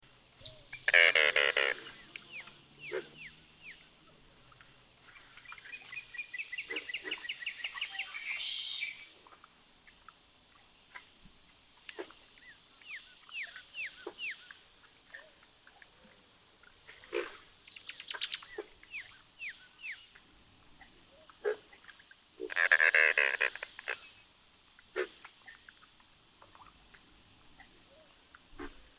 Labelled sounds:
Anhinga (Anhinga anhinga)
- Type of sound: call
- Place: Emeralda Marsh Conservation Area, Lake Co., Florida, United States
- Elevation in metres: 20
- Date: 2012-05-11 19:30
- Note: calls from an adult bird perched low by a large pool of water, given as I walked towards it